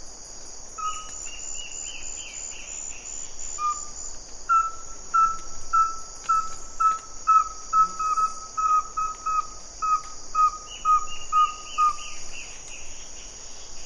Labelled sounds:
Rusty-belted Tapaculo (Liosceles thoracicus)